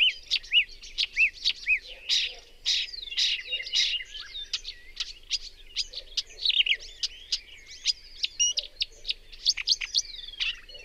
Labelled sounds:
Marsh Warbler (Acrocephalus palustris)
- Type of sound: song